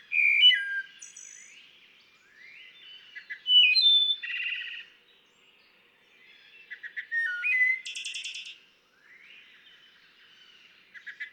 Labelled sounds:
Wood Thrush (Hylocichla mustelina)
- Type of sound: dawn song